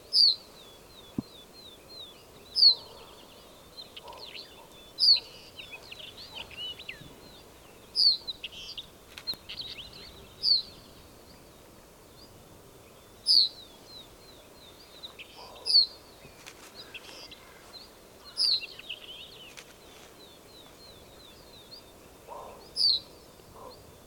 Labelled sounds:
Pine Bunting (Emberiza leucocephalos)
- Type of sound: call